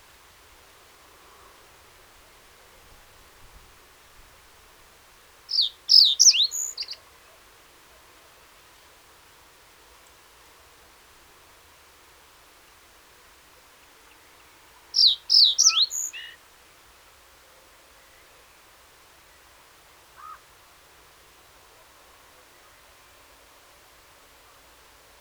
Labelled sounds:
Common Reed Bunting (Emberiza schoeniclus)
- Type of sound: song